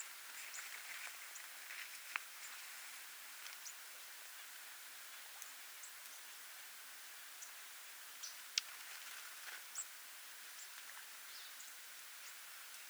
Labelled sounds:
Dark-eyed Junco (Junco hyemalis)